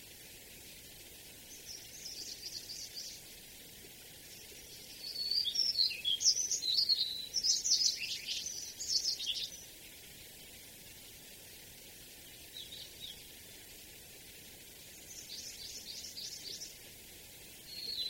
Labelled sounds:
Himalayan Shortwing (Brachypteryx cruralis)
- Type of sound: song